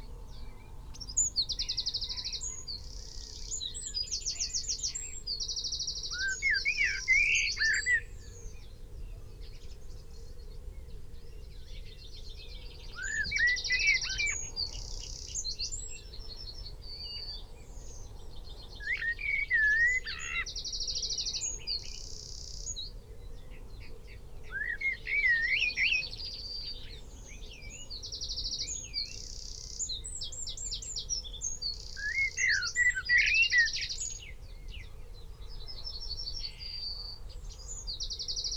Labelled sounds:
Common Blackbird (Turdus merula)
- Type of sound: song